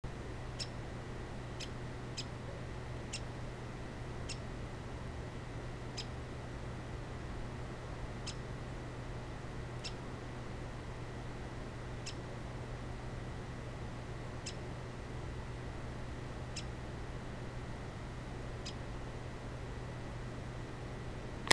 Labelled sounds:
Great Spotted Woodpecker (Dendrocopos major)
- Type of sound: call
- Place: Donske, Ukraine
- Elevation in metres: 280
- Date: 2018-12-08 09:30
- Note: austrian pine forest belt